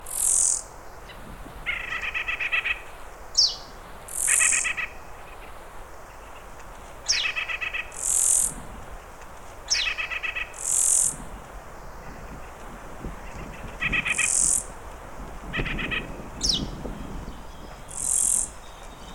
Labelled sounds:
Crescent-chested Warbler (Oreothlypis superciliosa)
- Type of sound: song
- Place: Cola de Caballo area, Nuevo Leon, Mexico
- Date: 2000-05-30 07:00
- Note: ID certainty 100%. (Archiv. tape 101 side B track 1 seq. B)